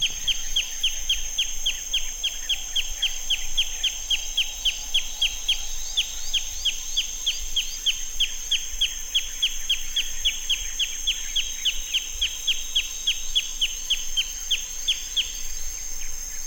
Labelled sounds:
Yellow-whiskered Greenbul (Eurillas latirostris)
- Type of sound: call
- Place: Itombwe Mountains, Kangala Forest, Congo (Democratic Republic)
- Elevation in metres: 2250
- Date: 2012-04-12